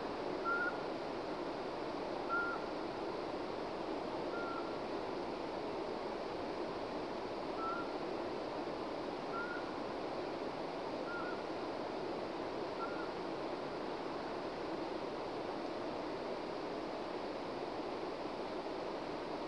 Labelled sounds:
Eurasian Pygmy Owl (Glaucidium passerinum)
- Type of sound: song